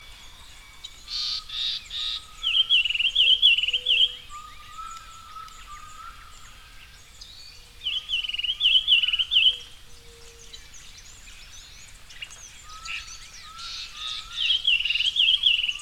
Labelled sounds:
Ashy-headed Greenlet (Hylophilus pectoralis)
- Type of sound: call, song
- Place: Pantanal, Porto Jofre area, Mato Grosso, Brazil
- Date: 2005-07-29 07:15
- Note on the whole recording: ID certainty 100%. (Archiv. tape 377 side A track 21 seq. A)